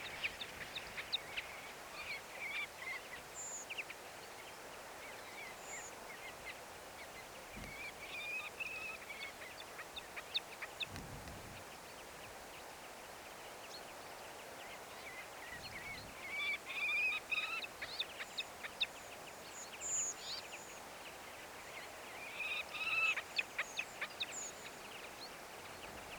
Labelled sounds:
Peregrine Falcon (Falco peregrinus)
- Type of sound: alarm call, call, flight call
- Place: Ushant Airport (near Ushant), Finistere, Brittany, France
- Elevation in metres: 40
- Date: 2021-11-09 09:00